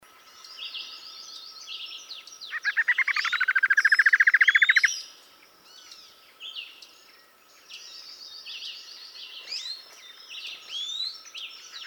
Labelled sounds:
Pectoral Antwren (Herpsilochmus pectoralis)
- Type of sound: song
- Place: Jeremoabo, BA. Fazenda Estreito, Brazil
- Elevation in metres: 280
- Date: 2004-03-26 05:52
- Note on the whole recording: shallow canyon with caatinga arbórea - 8 mins after playback